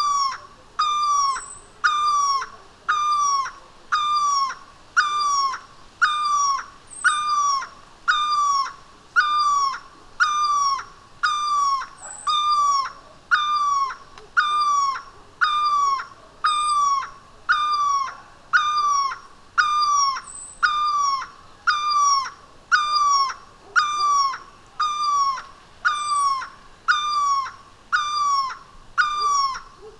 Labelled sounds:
Great Barbet (Psilopogon virens)
- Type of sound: song